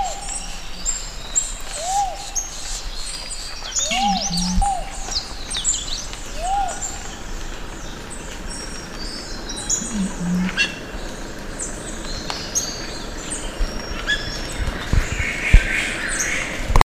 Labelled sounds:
Sultan's Cuckoo-Dove (Macropygia doreya)
- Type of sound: song